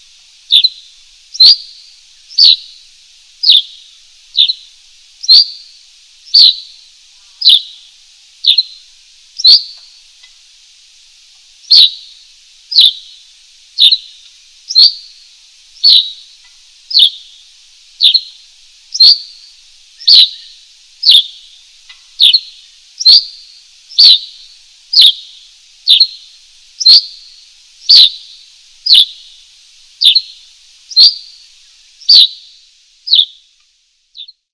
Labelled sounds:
Nicholson's Pipit (Anthus nicholsoni)
- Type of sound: song